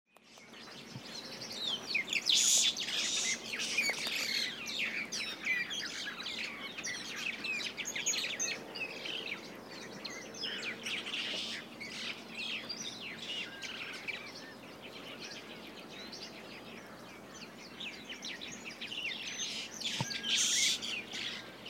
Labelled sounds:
Peruvian Meadowlark (Leistes bellicosus)
- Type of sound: call, song
- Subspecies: bellicosa
- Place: Casitas, Jambelí, El Oro, Ecuador
- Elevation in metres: 0
- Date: 2015-11-05 10:00